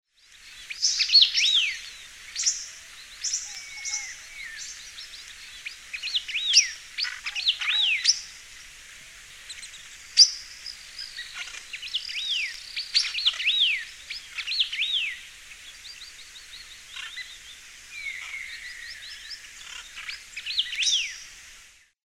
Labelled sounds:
Orinoco Saltator (Saltator orenocensis)
- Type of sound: song
- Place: Guadeloupe area, Lara, Venezuela
- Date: 2000-07-22 11:00
- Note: ID certainty 100%. (Archiv. tape 111 side A track 45 seq. A)